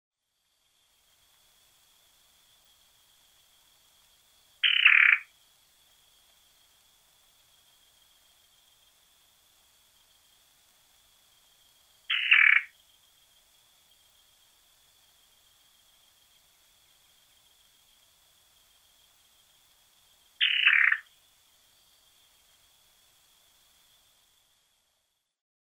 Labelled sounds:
Ochre-faced Tody-Flycatcher (Poecilotriccus plumbeiceps)
- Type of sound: duet
- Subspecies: viridiceps
- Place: Serrania de Acambuco (entrada Aguas Salta), Mosconi, Tartagal, Salta, Argentina
- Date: 2005-03-23